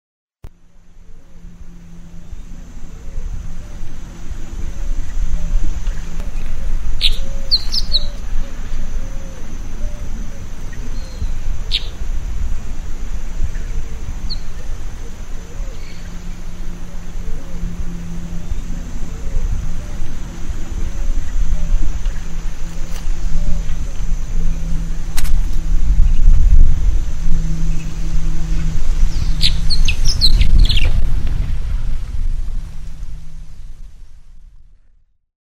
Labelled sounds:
Brown-chested Martin (Progne tapera)
- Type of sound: call
- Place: Brazil Rio do Peixe, Socorro, Sao Paulo state, Brazil
- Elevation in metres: 800
- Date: 2011-05-26 08:50